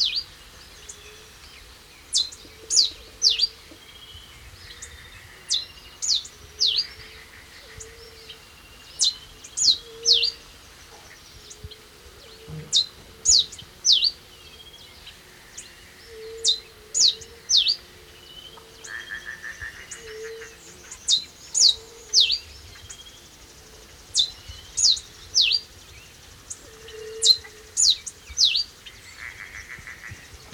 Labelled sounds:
Santa Marta Brushfinch (Atlapetes melanocephalus)
- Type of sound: song